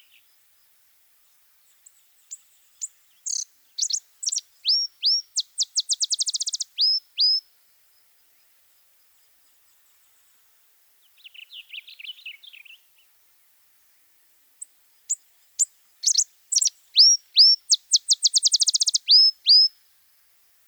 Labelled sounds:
Botteri's Sparrow (Peucaea botterii)